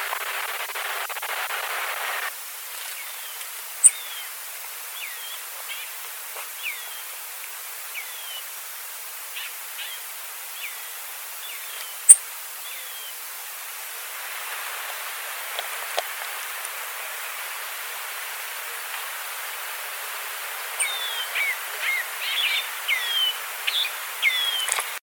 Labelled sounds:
Southern Mountain Cacique (Cacicus chrysonotus)
- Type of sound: call
- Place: Sacramento Alto, La Paz, BO, Bolivia
- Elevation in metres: 2500
- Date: 2001-09-19 10:30
- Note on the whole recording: Distant vocalizations from one of a small group perched about 4m up in a small tree high on ridge above road in lower temperate cloud forest edge